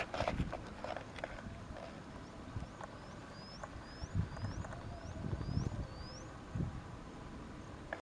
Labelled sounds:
Indian Bush Lark (Mirafra erythroptera)
- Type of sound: call
- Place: Durgapur, Bardhaman, West Bengal, India
- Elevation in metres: 100
- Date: 2014-06-10 09:00